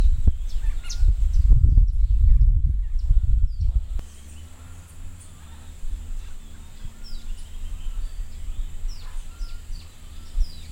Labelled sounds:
American Yellow Warbler (Setophaga aestiva)
- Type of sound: call
- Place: Rincon De La Vieja, Costa Rica
- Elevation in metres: 700
- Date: 2022-04-18 09:30